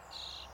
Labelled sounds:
Common Starling (Sturnus vulgaris)
- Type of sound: begging call, hatchling or nestling
- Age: nestling
- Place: Castillon-de-Saint-Martory, Haute-Garonne, Occitanie, France
- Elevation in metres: 380
- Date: 2020-05-06 10:30